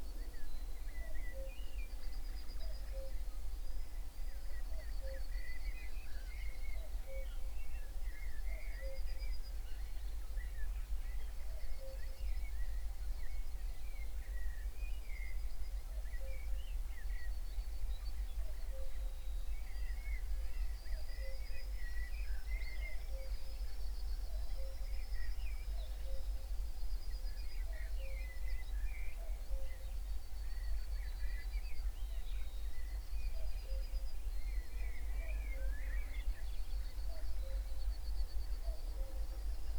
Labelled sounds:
Common Cuckoo (Cuculus canorus)
- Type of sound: dawn song